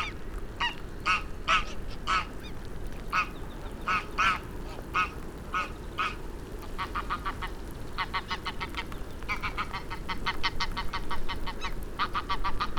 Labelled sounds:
Greylag Goose (Anser anser)